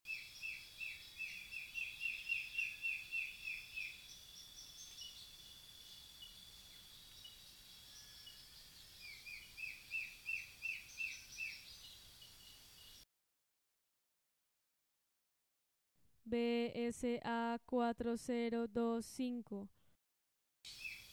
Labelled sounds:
Black-headed Antbird (Percnostola rufifrons)
- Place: PNN Chiribiquete, mesay Alto, Colombia
- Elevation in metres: 350
- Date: 2000-01-01